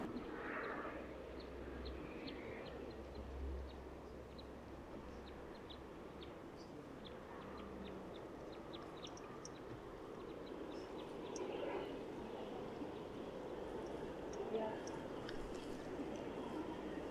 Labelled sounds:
Red Crossbill (Loxia curvirostra)
- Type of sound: flight call
- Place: Oakmount, County Cork, Ireland
- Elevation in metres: 10
- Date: 2020-12-02 10:00
- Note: flyover while watching Belted Kingfisher